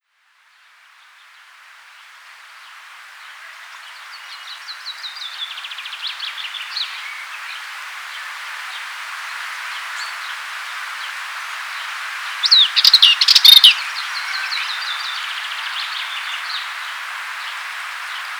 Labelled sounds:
Sardinian Warbler (Curruca melanocephala)
- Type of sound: alarm call, call, song
- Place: Chania (near Daratsos), Crete, Crete Region, Greece
- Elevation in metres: 10
- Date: 2018-04-23 18:25